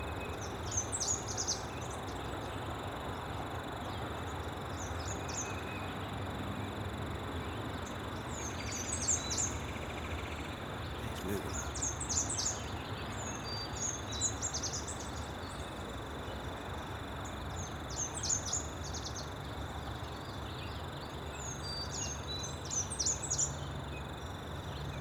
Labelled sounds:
Tennessee Warbler (Leiothlypis peregrina)
- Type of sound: song
- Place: 4 (near Shreveport), Caddo Parish, Louisiana. Stoner woods, south end., United States
- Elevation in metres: 50
- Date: 2014-04-20 08:31